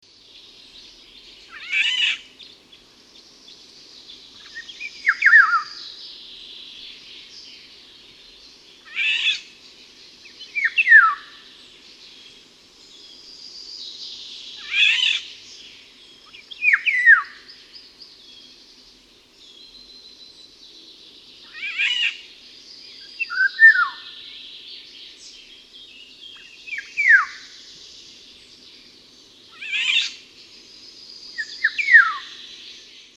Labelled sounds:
Eurasian Golden Oriole (Oriolus oriolus)
- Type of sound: call, song
- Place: Porkkalanniemi, Kirkkonummi, Uusimaa, Finland
- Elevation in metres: 10
- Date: 1989-06-07 05:30